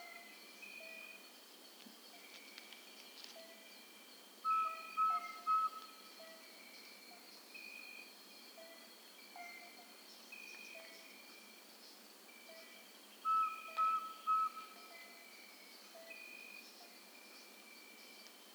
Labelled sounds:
East Brazilian Pygmy Owl (Glaucidium minutissimum)
- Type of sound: song